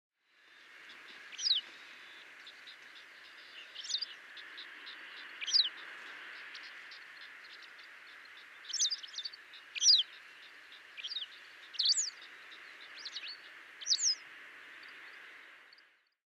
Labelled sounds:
White Wagtail (Motacilla alba)
- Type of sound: song
- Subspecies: lugens
- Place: Kiritappu area, Hokkaido, Japan
- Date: 2015-06-02 15:00